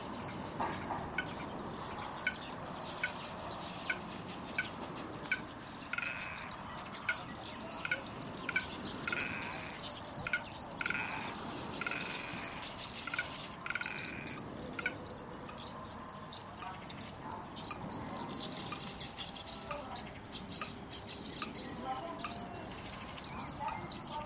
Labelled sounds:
Southern Red Bishop (Euplectes orix)